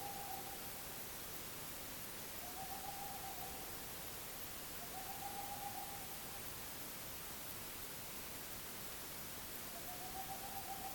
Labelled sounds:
Boreal Owl (Aegolius funereus)